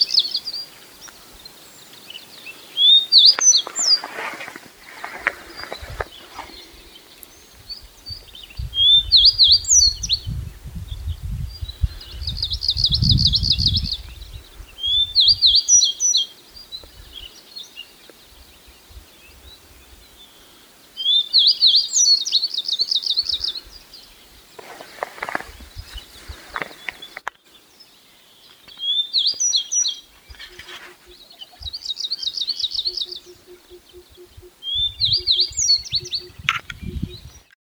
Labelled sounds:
Grey Bunting (Emberiza variabilis)
- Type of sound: song